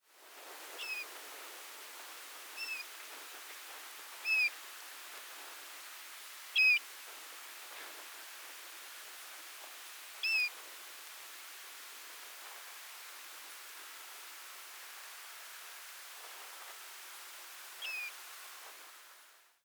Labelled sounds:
European Golden Plover (Pluvialis apricaria)
- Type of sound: flight call
- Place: Gmina Białośliwie, Powiat pilski, wielkopolskie, Poland
- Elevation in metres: 90
- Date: 2019-08-22 12:18